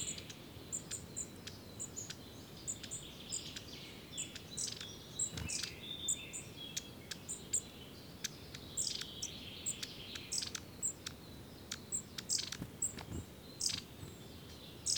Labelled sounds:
Long-tailed Tit (Aegithalos caudatus)